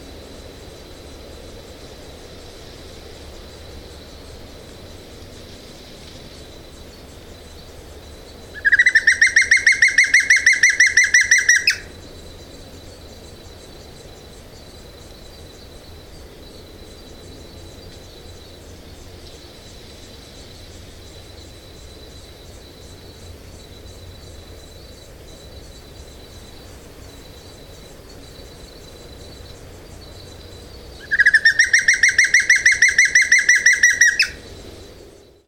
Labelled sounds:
Giant Antshrike (Batara cinerea)
- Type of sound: song